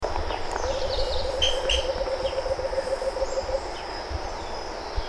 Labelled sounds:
Red-headed Barbet (Eubucco bourcierii)
- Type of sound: song
- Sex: male
- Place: Distrito Metropolitano de Quito, Pichincha, Ecuador
- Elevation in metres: 1900
- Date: 2014-07-08 10:00